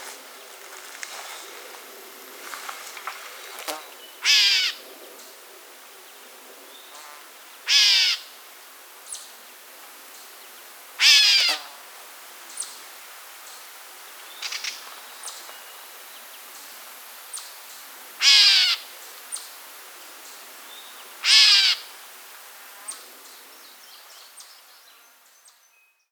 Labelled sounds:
Grey Catbird (Dumetella carolinensis)
- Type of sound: call